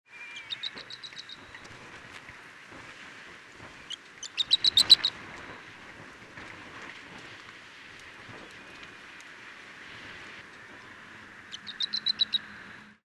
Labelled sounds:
Scale-throated Earthcreeper (Upucerthia dumetaria)